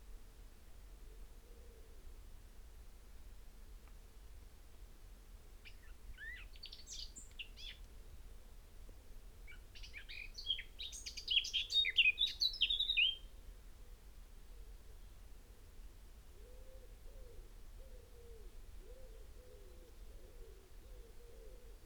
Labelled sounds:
Eurasian Blackcap (Sylvia atricapilla)
- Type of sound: song